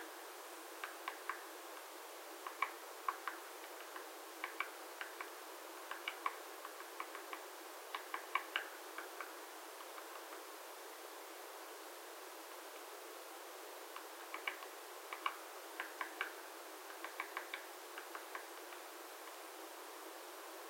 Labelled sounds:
Great Spotted Woodpecker (Dendrocopos major)
- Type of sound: drumming